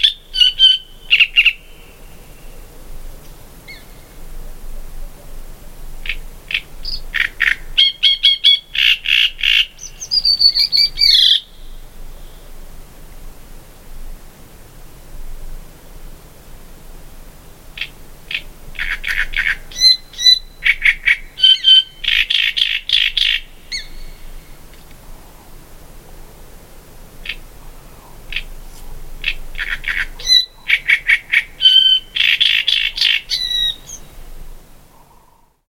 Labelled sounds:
Great Reed Warbler (Acrocephalus arundinaceus)
- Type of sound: song